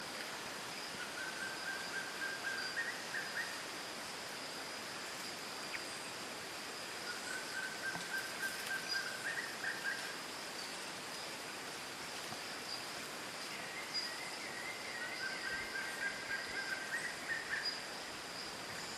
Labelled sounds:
Wing-barred Piprites (Piprites chloris)
- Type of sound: call
- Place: RPPN Chácara Edith, Brusque, Santa Catarina, Brazil
- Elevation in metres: 40
- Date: 2011-09-18 15:45